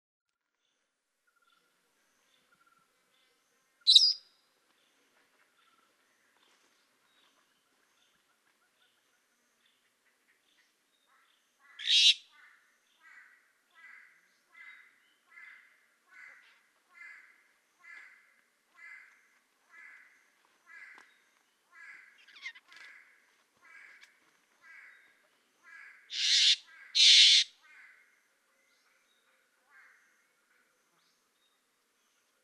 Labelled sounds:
Red-bellied Parrot (Poicephalus rufiventris)
- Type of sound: call
- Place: Sof Omar, Ethiopia
- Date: 2015-12-11 15:00